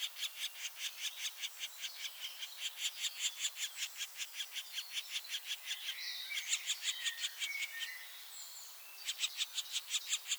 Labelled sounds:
Middle Spotted Woodpecker (Dendrocoptes medius)
- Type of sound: begging call